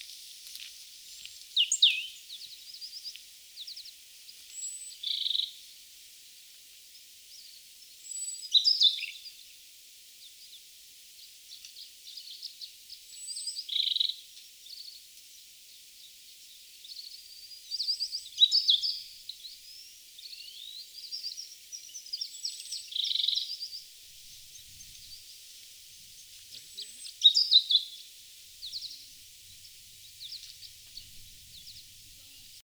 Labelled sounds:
European Robin (Erithacus rubecula)
- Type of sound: song